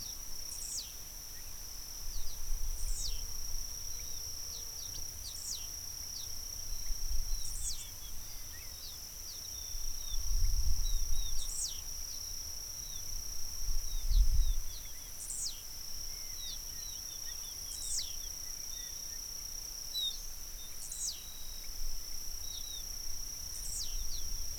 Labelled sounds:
Blue-black Grassquit (Volatinia jacarina)
- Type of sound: song
- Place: Parque Nacional Serra da Canastra, São Roque de Minas, MG, Brazil
- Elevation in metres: 1100
- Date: 2017-01-01 05:00